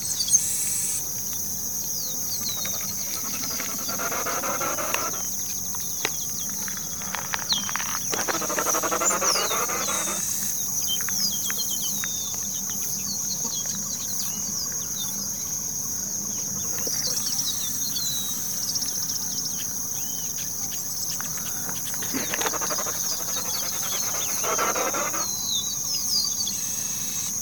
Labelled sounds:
South American Snipe (Gallinago paraguaiae)
- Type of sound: flight call